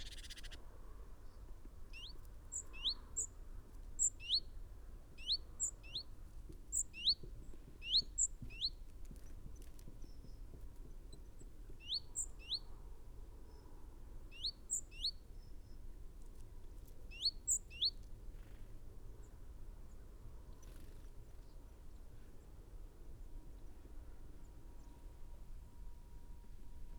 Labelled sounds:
Great Tit (Parus major)
- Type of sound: call, flight call, wing beats
- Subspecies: newtoni
- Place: Ryedale District (near Helperthorpe), North Yorkshire, England, United Kingdom
- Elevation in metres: 80
- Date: 2024-01-16 08:51